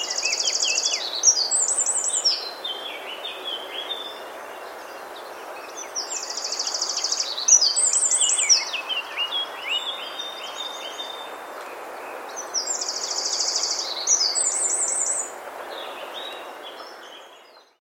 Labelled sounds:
Eurasian Wren (Troglodytes troglodytes)